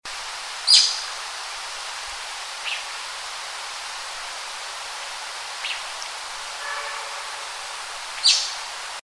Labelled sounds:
Hooded Gnateater (Conopophaga roberti)
- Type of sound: call
- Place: Ubajara, Ceara, Brazil
- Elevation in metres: 850
- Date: 2013-05-13 15:30